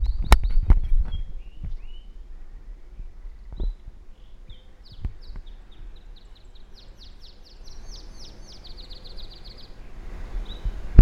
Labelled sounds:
Atlantic Canary (Serinus canaria)
- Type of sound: song
- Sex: male
- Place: Ponta Delgada, Açores, Portugal
- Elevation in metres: 40
- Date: 2018-06-15 10:00